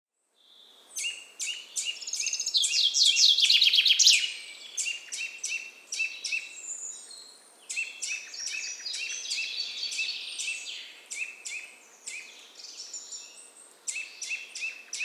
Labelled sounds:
Eurasian Nuthatch (Sitta europaea)
- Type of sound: call
- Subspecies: rubiginosa
- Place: Makarud, Mazandaran Province, Iran
- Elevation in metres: 1400
- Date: 2022-04-20 10:25